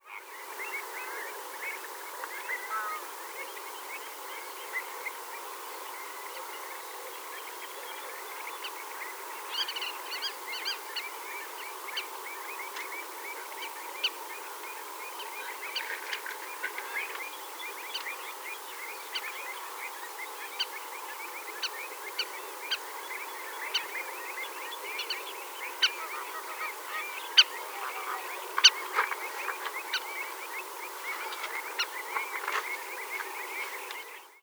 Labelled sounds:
Collared Pratincole (Glareola pratincola)
- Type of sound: call, flight call
- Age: adult
- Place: Parc Natural El Fondo d'Elx-Crevillent, Spain
- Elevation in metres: 0
- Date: 2023-04-17 09:00
- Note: overhead flocks